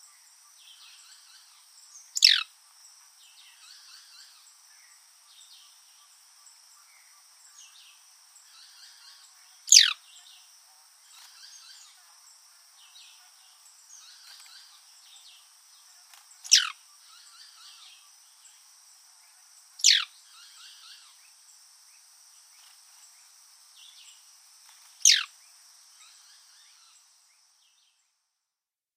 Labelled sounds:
White-bearded Manakin (Manacus manacus)
- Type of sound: call
- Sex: female
- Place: REGUA 'Forest Fragment', RJ, Brazil
- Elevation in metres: 70
- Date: 2015-10-04 16:00